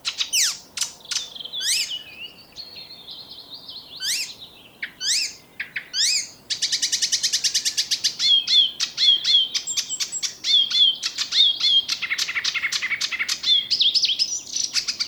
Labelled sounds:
Icterine Warbler (Hippolais icterina)
- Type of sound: song